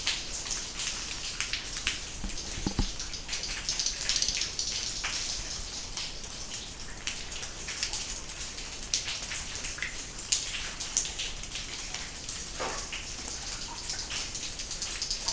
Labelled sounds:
White-rumped Swiftlet (Aerodramus spodiopygius)
- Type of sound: echolocation clicks
- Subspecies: spodiopygius
- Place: A'opo Lava Tube, Gaga'ifomauga, Western Samoa
- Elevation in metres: 220
- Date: 2017-02-17 10:00
- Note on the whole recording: Lava tube featured active nesting